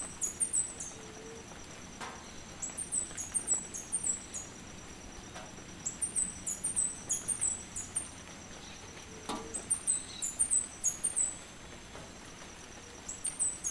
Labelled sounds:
Orange-billed Sparrow (Arremon aurantiirostris)
- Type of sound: song